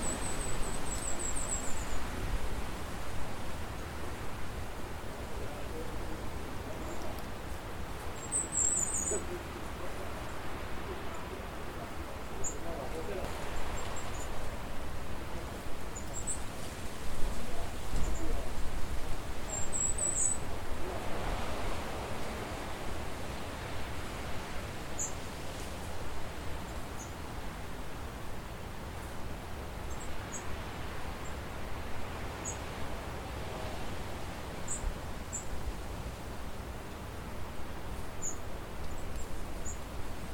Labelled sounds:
Common Firecrest (Regulus ignicapilla)